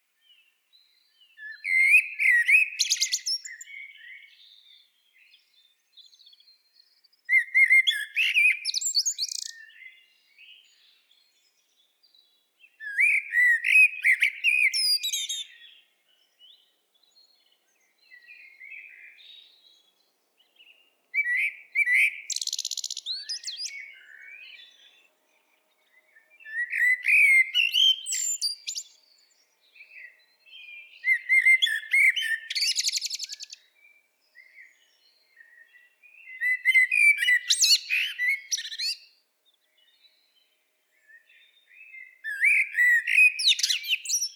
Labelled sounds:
Common Blackbird (Turdus merula)
- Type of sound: dawn song